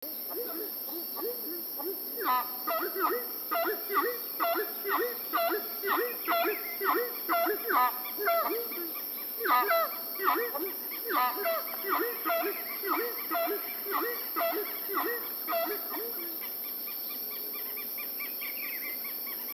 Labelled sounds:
Horned Screamer (Anhima cornuta)
- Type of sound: song
- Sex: female, male
- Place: Riolândia, Riolândia, São Paulo, Brazil
- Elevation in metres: 460
- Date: 2021-03-25 07:00